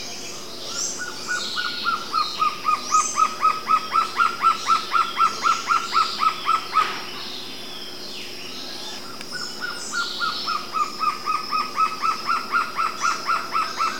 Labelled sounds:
Gartered Trogon (Trogon caligatus)
- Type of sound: song
- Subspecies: concinnus
- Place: Manabí, Ecuador
- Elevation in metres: 10
- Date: 2017-11-16 06:00